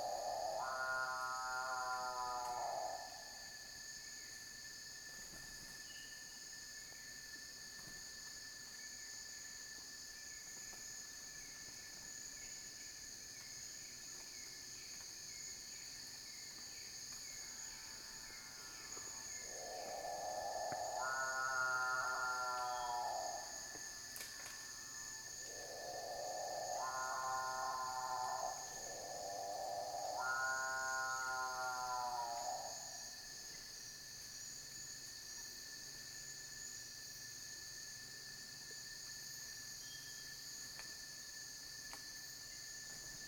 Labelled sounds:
Capuchinbird (Perissocephalus tricolor)
- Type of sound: song